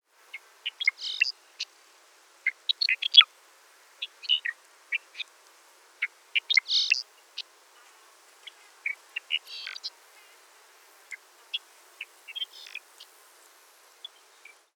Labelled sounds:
Brown Songlark (Cincloramphus cruralis)
- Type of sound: song
- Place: 'Chat Alley', Euabalong, New South Wales, Australia
- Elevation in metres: 160
- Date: 2021-10-06 13:30